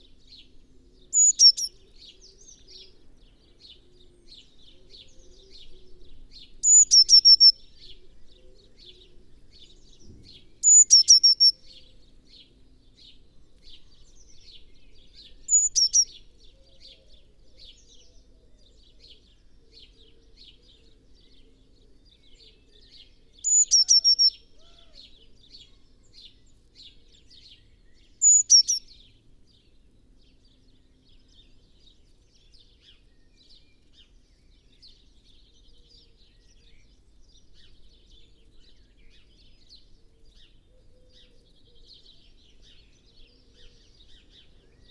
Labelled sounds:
Eurasian Blue Tit (Cyanistes caeruleus)